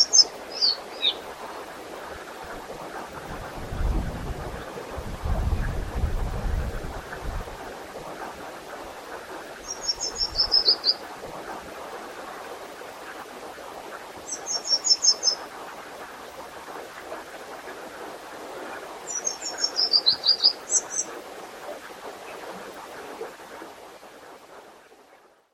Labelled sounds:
Semicollared Flycatcher (Ficedula semitorquata)
- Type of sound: song